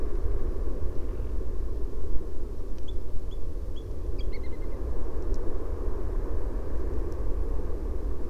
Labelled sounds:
Little Grebe (Tachybaptus ruficollis)
- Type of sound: call
- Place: Tacumshin Lake (East End), County Wexford, Ireland
- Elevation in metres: 0
- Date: 2023-08-05 23:30